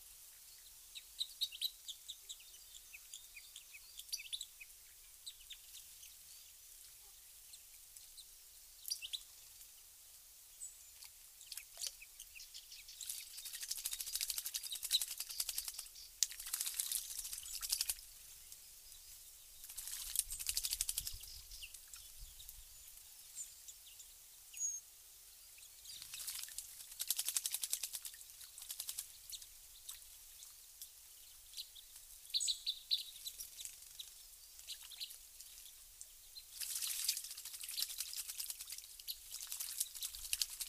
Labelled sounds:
Red Crossbill (Loxia curvirostra)